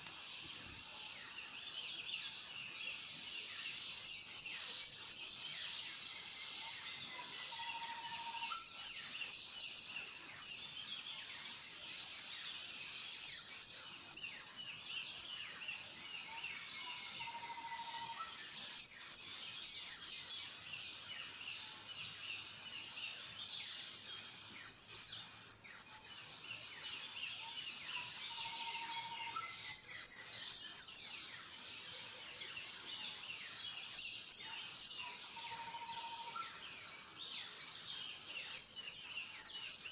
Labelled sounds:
Rufous-tailed Hummingbird (Amazilia tzacatl)
- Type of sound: song